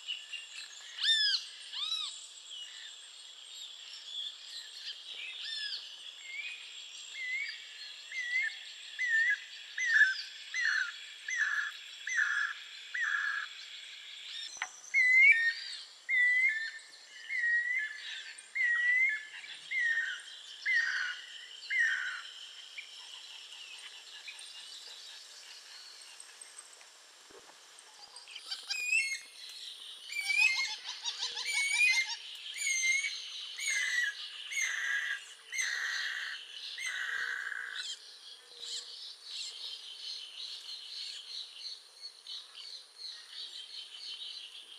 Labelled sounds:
Guira Cuckoo (Guira guira)